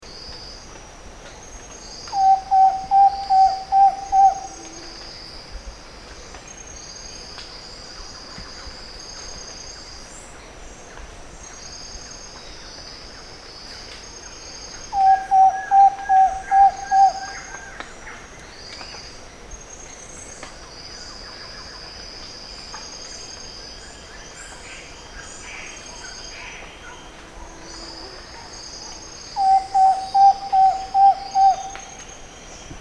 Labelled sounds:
Snethlage's Antpitta (Hylopezus paraensis)
- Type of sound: song
- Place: Parauapebas, Parauapebas, Pará, Brazil
- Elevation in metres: 170
- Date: 2015-02-09 10:00